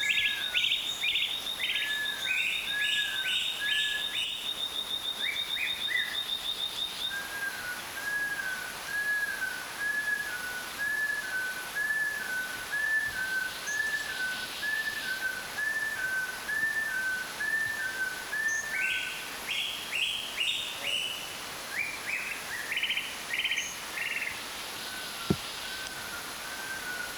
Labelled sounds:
Barred Long-tailed Cuckoo (Cercococcyx montanus)
- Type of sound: song